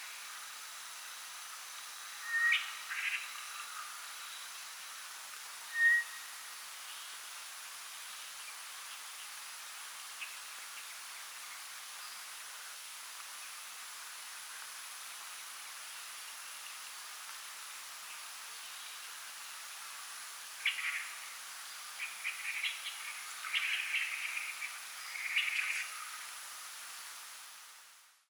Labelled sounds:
Rwenzori Batis (Batis diops)